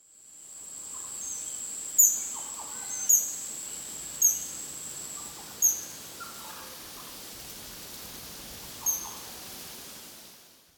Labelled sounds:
Azure Kingfisher (Ceyx azureus)
- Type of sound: call
- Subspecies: azureus
- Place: Forest Creek, Queensland, Australia
- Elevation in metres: 20
- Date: 2013-11-07 08:30